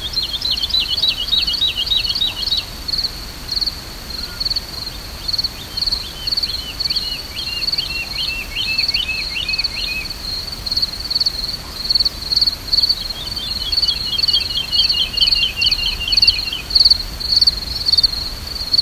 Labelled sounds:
Woodlark (Lullula arborea)
- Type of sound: song